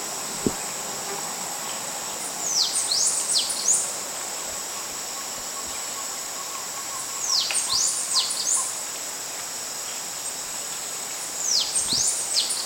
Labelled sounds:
Bananaquit (Coereba flaveola)
- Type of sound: song